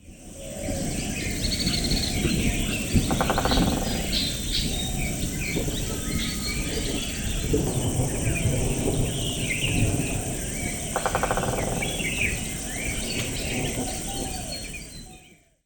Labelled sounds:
Fulvous-breasted Woodpecker (Dendrocopos macei)
- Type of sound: call, drumming
- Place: Chitwan (near Ratnanagar), Narayani, Central Region, Nepal
- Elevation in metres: 190
- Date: 2012-04-11 16:00
- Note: A call from a bird in the background, then two drums closer to the microphones. Much background noise from other birds and thunder